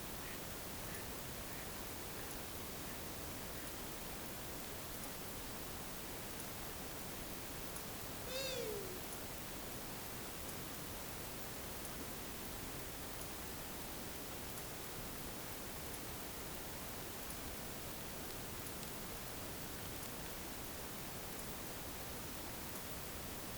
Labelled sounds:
Long-eared Owl (Asio otus)
- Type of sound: song